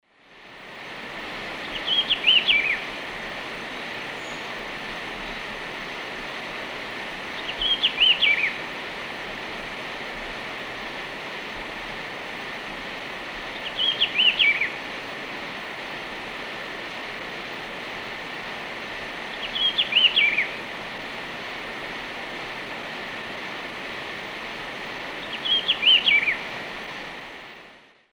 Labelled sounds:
Rufous-browed Peppershrike (Cyclarhis gujanensis)
- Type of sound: song
- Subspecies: contrerasi
- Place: Zamora-Chinchipe: Río Bombuscaro, Ecuador
- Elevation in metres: 1000